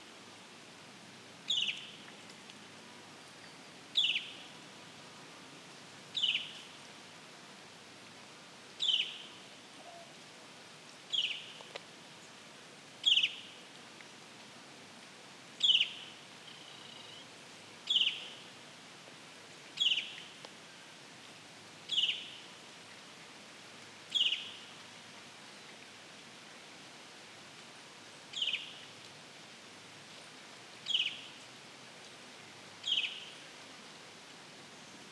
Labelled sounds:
Boat-billed Flycatcher (Megarynchus pitangua)
- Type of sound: call